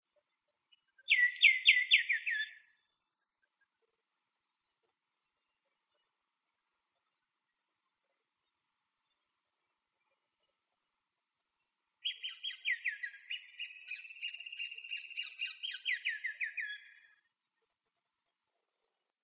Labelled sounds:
White-winged Becard (Pachyramphus polychopterus)
- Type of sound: song
- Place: Mata da Ozara, São Sebastião do Tocantins, Tocantins, Brazil
- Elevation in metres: 110
- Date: 2014-06-24 08:00